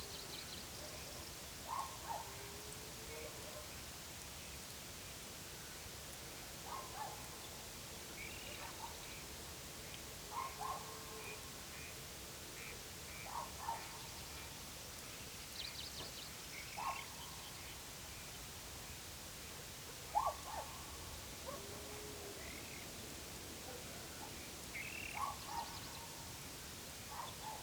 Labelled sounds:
Brown-cheeked Rail (Rallus indicus)
- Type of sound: flight call, nocturnal flight call
- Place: Kabansky District, Buryatiya Republits, Russian Federation
- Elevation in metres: 460
- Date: 2019-06-22 00:00